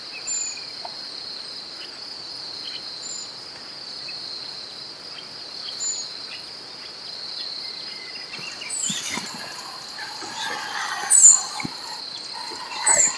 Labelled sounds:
Black-backed Tanager (Stilpnia peruviana)
- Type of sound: song
- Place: Antonina, Parana Pousada Vila Flor Sede Orninthos, Brazil
- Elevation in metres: 120
- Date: 2019-04-18 7:42